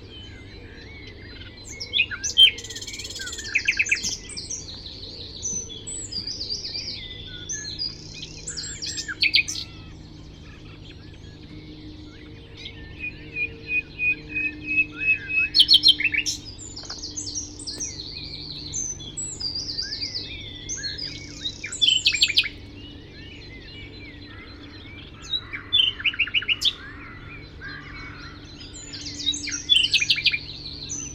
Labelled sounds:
Common Nightingale (Luscinia megarhynchos)
- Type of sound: song